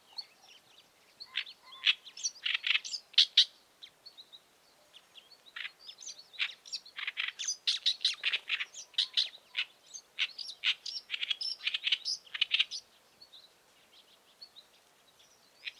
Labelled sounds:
Oriental Reed Warbler (Acrocephalus orientalis)
- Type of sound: song